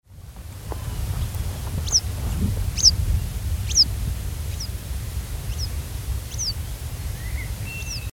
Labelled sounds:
Western Yellow Wagtail (Motacilla flava)
- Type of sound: flight call
- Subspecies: thunbergi
- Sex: male
- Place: Hallands Väderö, Sweden
- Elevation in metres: 5
- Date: 2018-05-17 17:30